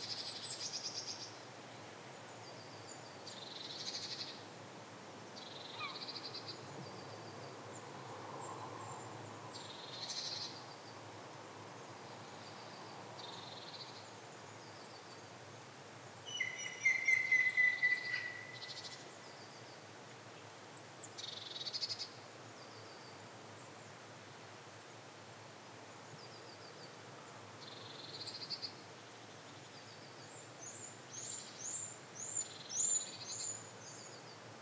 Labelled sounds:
Grey-headed Woodpecker (Picus canus)
- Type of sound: song